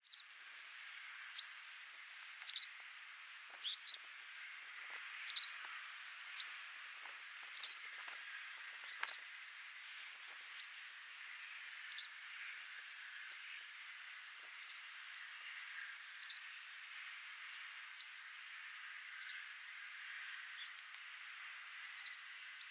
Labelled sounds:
Western Yellow Wagtail (Motacilla flava)
- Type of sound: call
- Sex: female, male
- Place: Alykel Airport, Krasnoyarskiy kray, Russian Federation
- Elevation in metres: 150
- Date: 2015-07-08 12:00
- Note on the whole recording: Calls from breeding pair. Male without supercilium